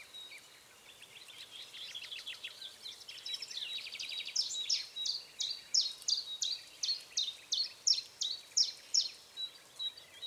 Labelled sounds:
Common Chiffchaff (Phylloscopus collybita)
- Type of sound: song